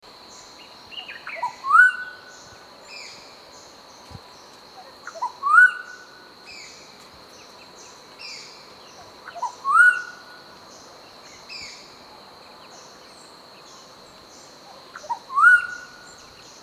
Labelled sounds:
Mountain Oriole (Oriolus percivali)
- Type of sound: song
- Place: Kericho Tea Estates, Kenya
- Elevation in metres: 2000
- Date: 2020-03-10 11:00